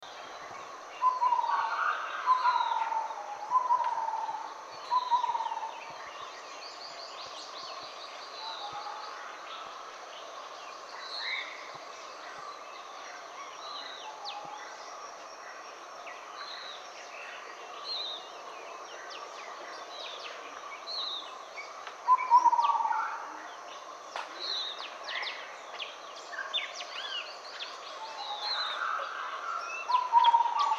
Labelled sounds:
Indian Scimitar Babbler (Pomatorhinus horsfieldii)
- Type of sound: song
- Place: nr Mudumalai, Mel Kamanahalli, Chamarajanagar, Karnataka, India
- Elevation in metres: 900
- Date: 2016-02-08 07:25